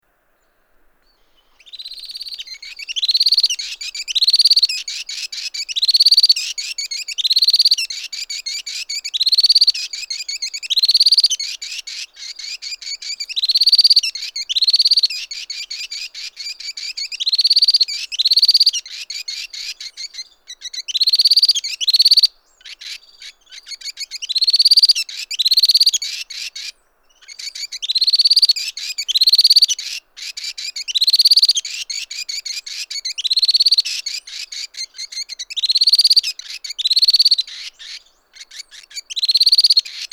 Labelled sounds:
Eye-ringed Thistletail (Asthenes palpebralis)
- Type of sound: song
- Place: Apalla-Andamarca Road, Junin, Peru
- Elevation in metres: 3200
- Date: 2011-09-30 11:00
- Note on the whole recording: response to playback from a pair of birds in low dense bamboo